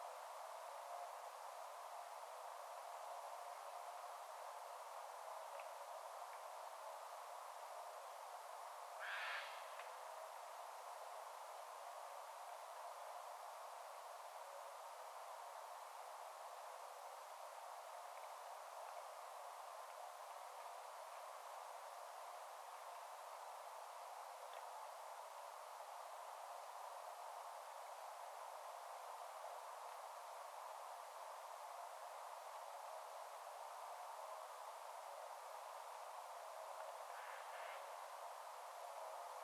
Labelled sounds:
Eurasian Jay (Garrulus glandarius)